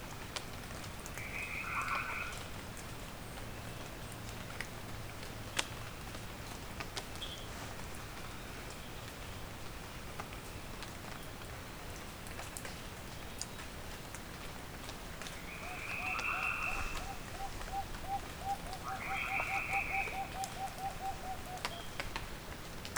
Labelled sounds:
Rufescent Screech Owl (Megascops ingens)
- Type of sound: song